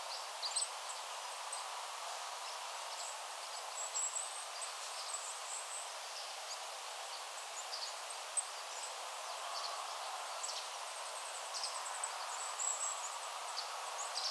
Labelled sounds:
Goldcrest (Regulus regulus)